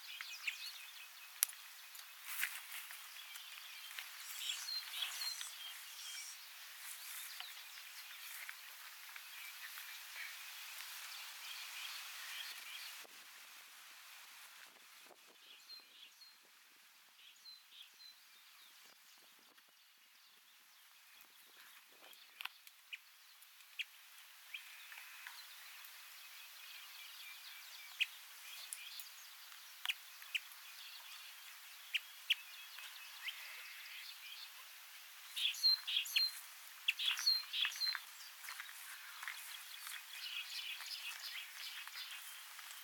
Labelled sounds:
Galapagos Flycatcher (Myiarchus magnirostris)